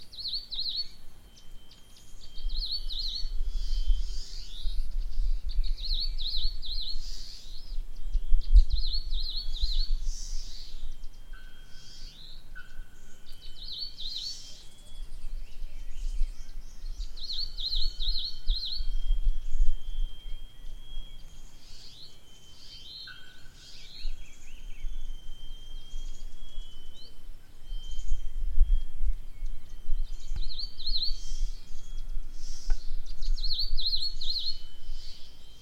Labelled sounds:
Rufous-crowned Greenlet (Hylophilus poicilotis)
- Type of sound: call, song
- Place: Serra dos Órgãos National Park - RJ, Brazil
- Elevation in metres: 1700
- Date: 2015-11-01 11:00